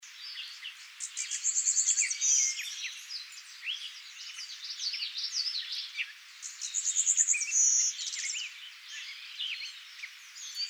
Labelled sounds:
Golden-winged Warbler (Vermivora chrysoptera)
- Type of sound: call, song
- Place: S of Old Mine Rd X Millbrook Rd, Delaware Water Gap area, Warren Co., NJ, United States
- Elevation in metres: 130
- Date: 2012-05-13 12:00